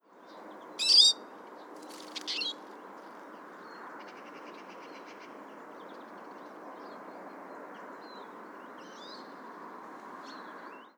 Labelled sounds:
Eurasian Siskin (Spinus spinus)
- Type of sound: call
- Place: Ängsbacka, Umeå Municipality, Västerbottens län, Sweden
- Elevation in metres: 0
- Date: 2018-09-14 08:30